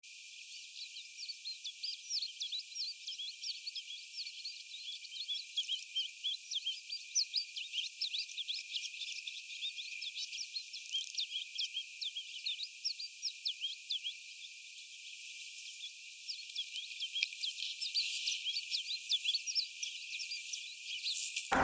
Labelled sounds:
Common Chiffchaff (Phylloscopus collybita)
- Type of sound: song
- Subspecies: tristis
- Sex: male
- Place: Kitab, Kitab District, Kashkadarya Province, Uzbekistan
- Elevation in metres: 650
- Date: 2014-05-11 06:30